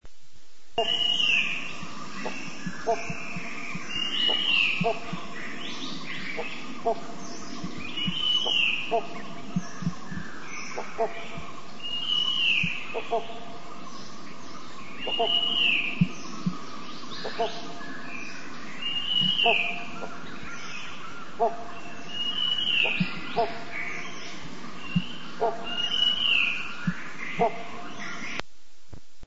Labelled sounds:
Great Hornbill (Buceros bicornis)
- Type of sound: duet, song
- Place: Khao Yai National Park, Nakhon Ratchasima, Thailand